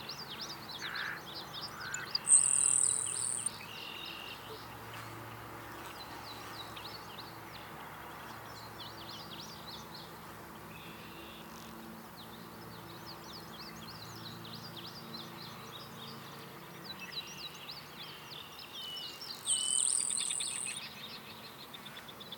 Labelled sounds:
Grasshopper Sparrow (Ammodramus savannarum)
- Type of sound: song
- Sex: male
- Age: adult
- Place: Woodmont Orchard Hollis, Hillsborough County, New Hampshire, United States
- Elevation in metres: 120
- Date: 2021-05-15 09:00